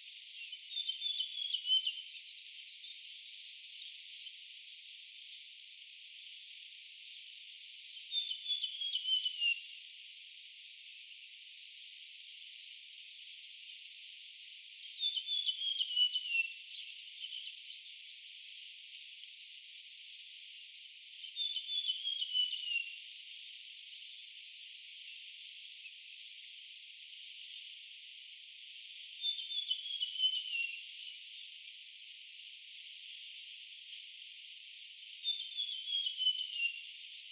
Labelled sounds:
Redwing (Turdus iliacus)
- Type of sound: song